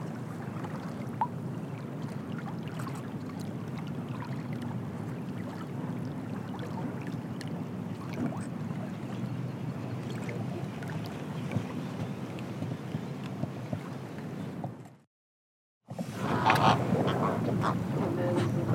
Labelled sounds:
American Flamingo (Phoenicopterus ruber)
- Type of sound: call, flight call
- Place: Caroni Swamp, Trinidad & Tobago
- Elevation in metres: 10
- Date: 2019-02-21 17:00